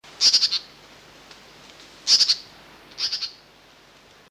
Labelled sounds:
Malagasy Paradise Flycatcher (Terpsiphone mutata)
- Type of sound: call
- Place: ca 4.5 km NNE of Perinet, Toamasina Prov., Madagascar
- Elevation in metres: 950
- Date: 2001-11-15